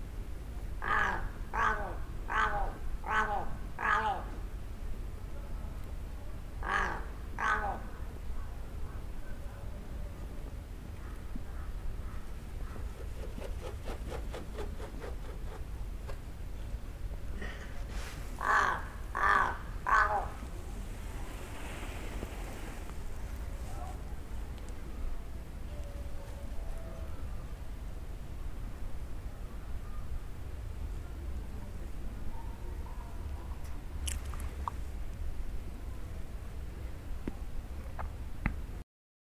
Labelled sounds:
Large-billed Crow (Corvus macrorhynchos)
- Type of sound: call